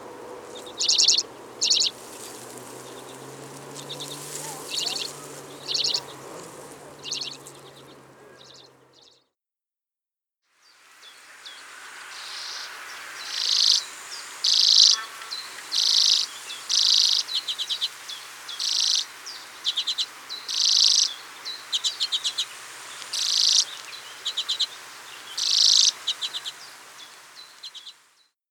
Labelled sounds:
Lesser Redpoll (Acanthis cabaret)